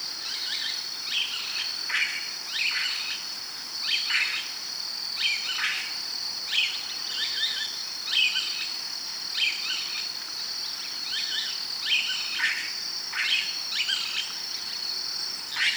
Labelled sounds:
Boat-billed Flycatcher (Megarynchus pitangua)
- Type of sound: dawn song